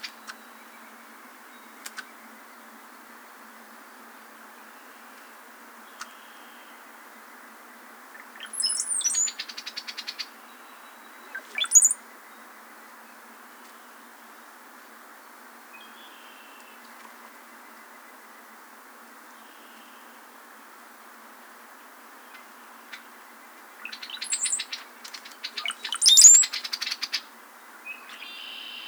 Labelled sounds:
Brown-headed Cowbird (Molothrus ater)